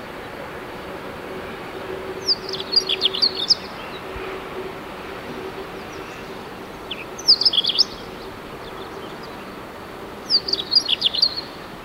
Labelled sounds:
Brown Rock Chat (Oenanthe fusca)
- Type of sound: song